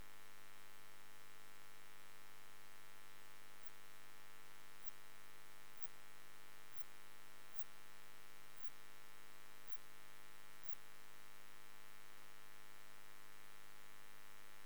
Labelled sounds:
Pink Bright Bush-cricket (Poecilimon roseoviridis)
- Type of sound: calling song
- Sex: male
- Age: adult
- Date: 2005-07-04
- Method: studio recording
- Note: original filename: PORV0503_250.wav, without light